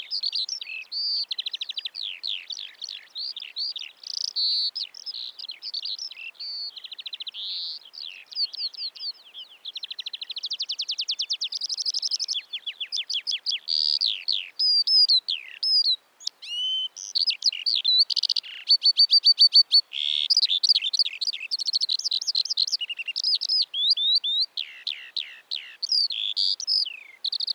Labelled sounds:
Eurasian Skylark (Alauda arvensis)
- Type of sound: song